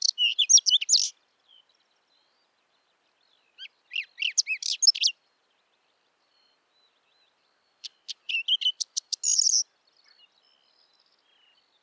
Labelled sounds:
Whinchat (Saxicola rubetra)
- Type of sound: song